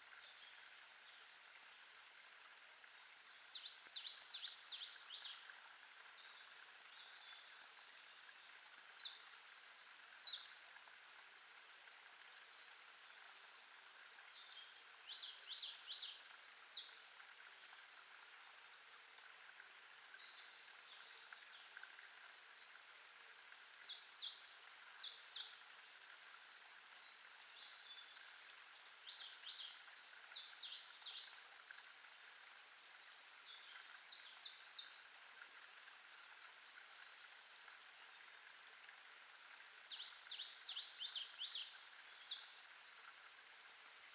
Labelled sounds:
Eastern Crowned Warbler (Phylloscopus coronatus)
- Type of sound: song